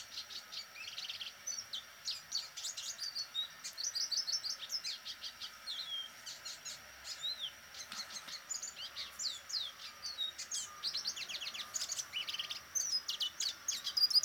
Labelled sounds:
Lesser Goldfinch (Spinus psaltria)
- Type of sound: song